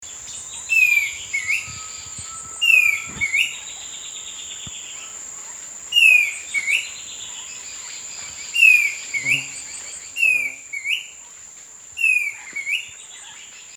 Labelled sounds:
Varzea Schiffornis (Schiffornis major)
- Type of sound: song
- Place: Varador do Novo Destino, Parque Nacional do Viruá, Caracaraí, Roraima, Brazil
- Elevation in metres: 50
- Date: 2012-09-24 16:00
- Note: Subspecies duidae??